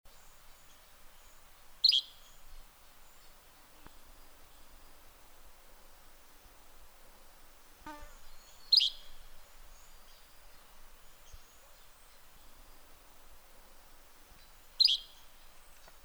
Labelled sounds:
Yellow-bellied Flycatcher (Empidonax flaviventris)
- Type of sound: song
- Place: Southwest Harbor, ME, United States
- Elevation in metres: 260
- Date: 2014-07-08 07:50